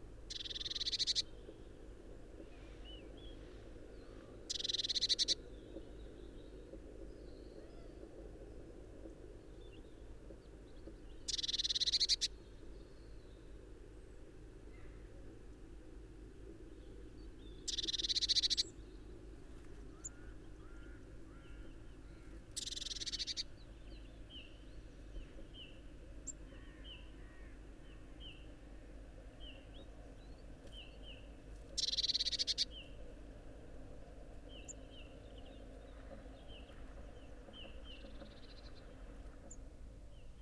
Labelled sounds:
Eurasian Blue Tit (Cyanistes caeruleus)
- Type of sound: call